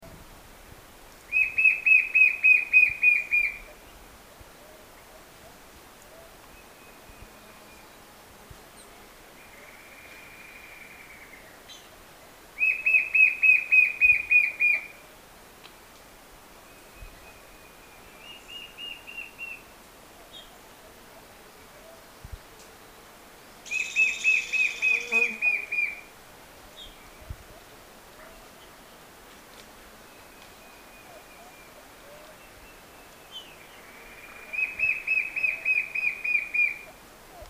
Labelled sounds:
White-shouldered Fire-eye (Pyriglena leucoptera)
- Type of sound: song
- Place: Caraça Sanctuary Private Reserve, Catas Altas, Minas Gerais, Brazil
- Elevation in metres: 1300
- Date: 2015-08-08 08:00